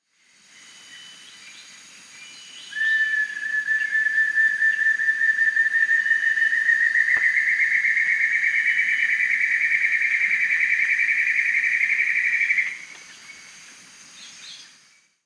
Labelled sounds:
Black-and-yellow Broadbill (Eurylaimus ochromalus)
- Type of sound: song
- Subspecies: ochromalus
- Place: Ulu Muda, Kedah (nr Earth Lodge), Malaysia
- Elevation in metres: 120
- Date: 2018-03-22 17:00